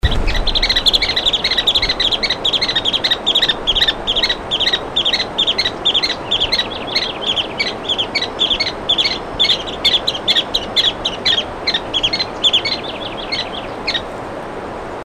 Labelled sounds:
Amazonian Inezia (Inezia subflava)
- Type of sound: call, song
- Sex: female, male
- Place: Trairão, Para, Brazil
- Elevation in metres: 110
- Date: 2011-07-22 09:00